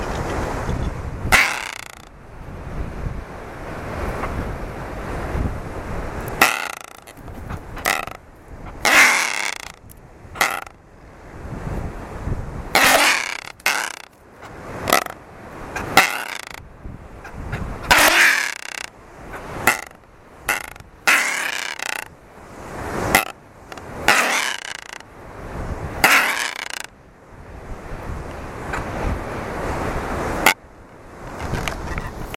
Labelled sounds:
Red-footed Booby (Sula sula)
- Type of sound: call
- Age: juvenile
- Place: Tromelin Island, France
- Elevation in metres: 10
- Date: 2013-04-30 11:00
- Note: Defensive calls given by adults